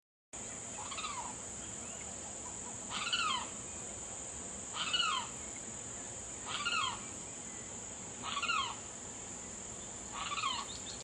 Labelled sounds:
Limpkin (Aramus guarauna)
- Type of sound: song
- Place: Minas, Uruguay
- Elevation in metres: 00
- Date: 2006-10-30 7:25